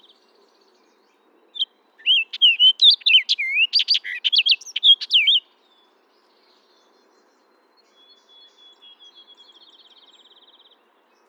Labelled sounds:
Orchard Oriole (Icterus spurius)
- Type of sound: song